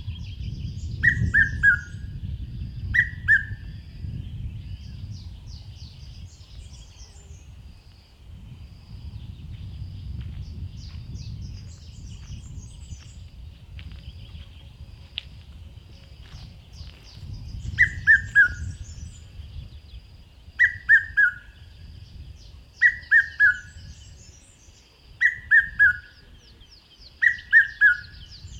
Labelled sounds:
Red-chested Cuckoo (Cuculus solitarius)